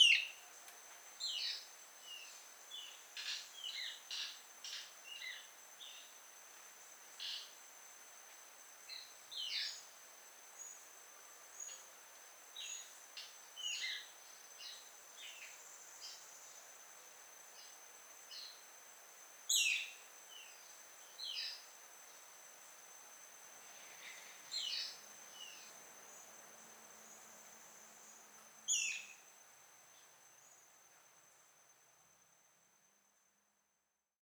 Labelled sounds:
Golden-collared Manakin (Manacus vitellinus)